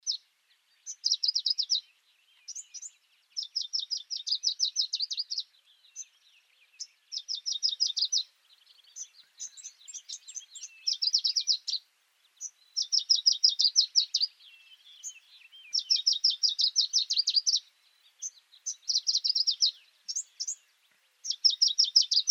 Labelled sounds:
Lucy's Warbler (Leiothlypis luciae)
- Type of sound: call, dawn song
- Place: Portal, Arizona, United States
- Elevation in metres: 1400
- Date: 2015-05-13 04:56